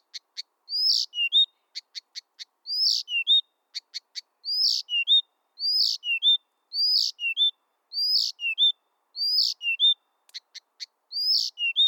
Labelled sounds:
Blyth's Reed Warbler (Acrocephalus dumetorum)
- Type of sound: song